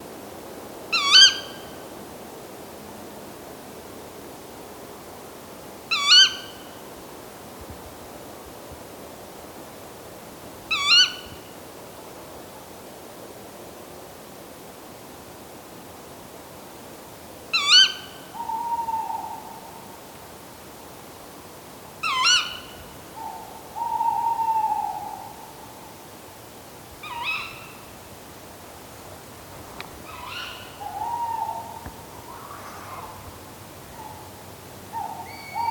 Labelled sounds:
Tawny Owl (Strix aluco)
- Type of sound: song
- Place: Arrondissement Antwerpen (near Kalmthout), Antwerp, Flanders, Belgium
- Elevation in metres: 20
- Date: 2022-01-26 22:00